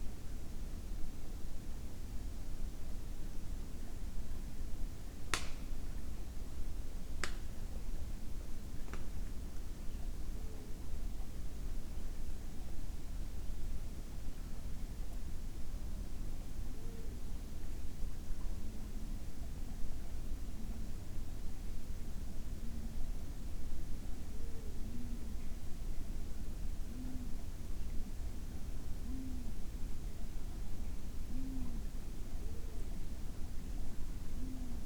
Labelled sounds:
Long-eared Owl (Asio otus)